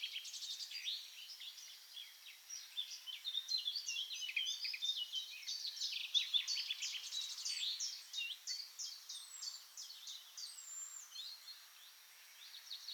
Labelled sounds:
Common Nightingale (Luscinia megarhynchos)
- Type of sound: song
- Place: Bernissart, Hainaut, Wallonie, Belgium
- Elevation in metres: 20
- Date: 2020-04-17 08:00